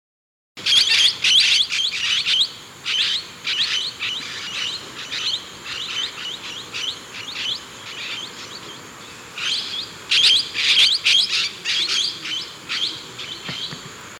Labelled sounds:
Blue-headed Parrot (Pionus menstruus)
- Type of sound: flight call
- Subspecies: rubrigularis
- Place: Los Ríos: 'Río Palenque Science Center', Ecuador
- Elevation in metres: 300
- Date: 1992-09-18 15:00